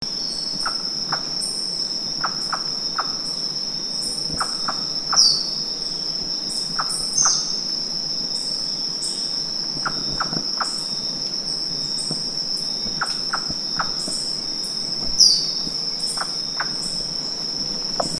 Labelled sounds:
Green-backed Trogon (Trogon viridis)
- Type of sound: alarm call
- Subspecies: viridis
- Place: Porto Seguro, Bahia, Brazil
- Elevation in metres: 80
- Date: 2014-05-31 06:30
- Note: FCF01034 - Fonoteca Casa da Floresta